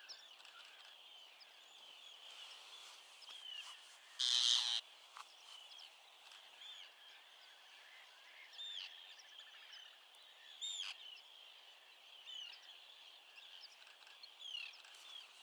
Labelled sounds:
Arctic Tern (Sterna paradisaea)